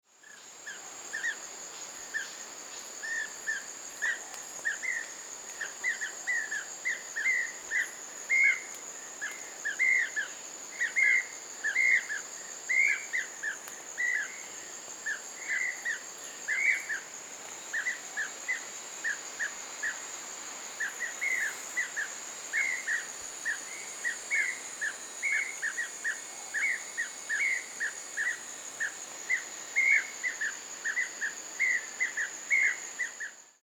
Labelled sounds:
White-fronted Manakin (Lepidothrix serena)
- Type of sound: song
- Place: Mont Itoupé, French Guiana
- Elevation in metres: 800
- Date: 2010-10-03